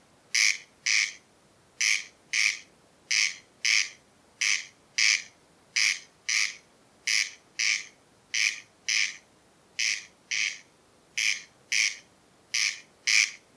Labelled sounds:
Corn Crake (Crex crex)
- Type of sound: song